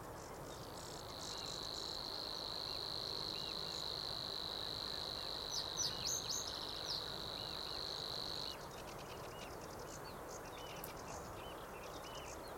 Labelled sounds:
Savi's Warbler (Locustella luscinioides)
- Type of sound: song
- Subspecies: luscinioides
- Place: Schor, Doel, Oost-Vlaanderen, Belgium
- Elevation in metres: 0
- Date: 2018-04-27 07:40